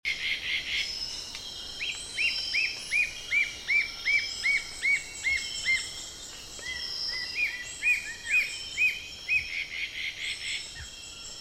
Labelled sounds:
Pearly Antshrike (Megastictus margaritatus)
- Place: PNN Chiribiquete, cuñaré, Colombia
- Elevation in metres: 350
- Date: 2000-01-11